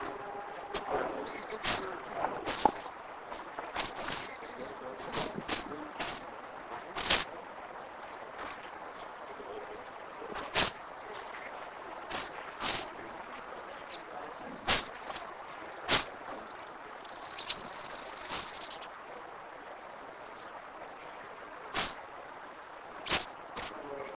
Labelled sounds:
Blue-and-white Swallow (Pygochelidon cyanoleuca)
- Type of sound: song
- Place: San Isidro - Andes, Venezuela
- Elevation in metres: 1500